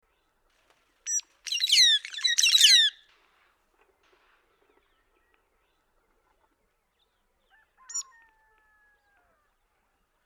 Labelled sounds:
White-headed Buffalo Weaver (Dinemellia dinemelli)
- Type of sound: call, song
- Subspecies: dinemelli
- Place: Afar Plains, Ethiopia
- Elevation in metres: 950
- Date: 2014-12-22 06:30
- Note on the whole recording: song and call from a pair of birds moving through the tops of short acacia trees in open thornscrub